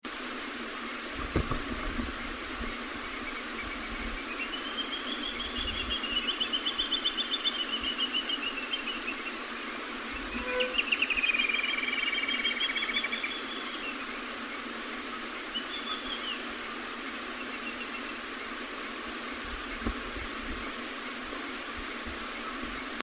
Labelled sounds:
Rufous Crab Hawk (Buteogallus aequinoctialis)
- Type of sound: flight call, song
- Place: Passo de Camaragibe, Alagoas, Brazil
- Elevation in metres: 10
- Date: 2011-06-06 10:00
- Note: FNJV 30168